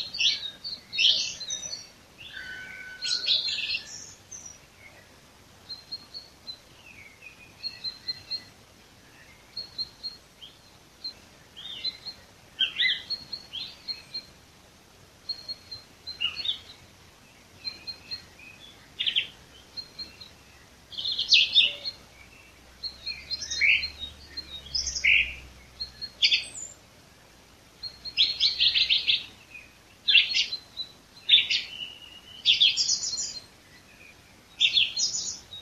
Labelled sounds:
Song Thrush (Turdus philomelos)